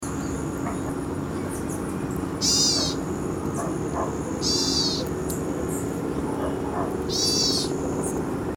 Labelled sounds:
Tropical Gnatcatcher (Polioptila plumbea)
- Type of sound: call
- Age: adult
- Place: Melgar, Melgar, Tolima, Colombia
- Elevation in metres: 360
- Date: 2022-06-14 08:00